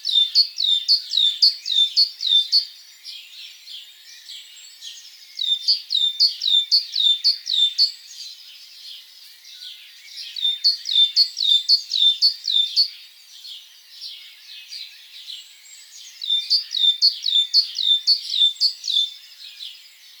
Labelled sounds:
Great Tit (Parus major)
- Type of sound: song